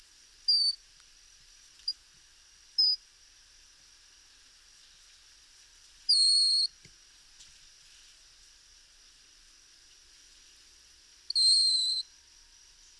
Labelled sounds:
Amethyst-throated Mountaingem (Lampornis amethystinus)
- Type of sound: call
- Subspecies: amethystinus
- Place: Аројо Секо, Xico, Veracruz, Mexico
- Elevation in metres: 1400
- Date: 2021-01-15 10:30
- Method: field recording, in the hand